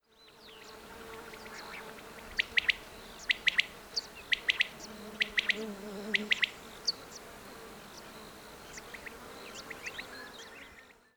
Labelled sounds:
Common Quail (Coturnix coturnix)
- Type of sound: song
- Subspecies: coturnix
- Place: Hammam Bourguiba, Ain Draham, Jendouba, Tunisia
- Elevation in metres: 170
- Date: 2015-05-14 08:00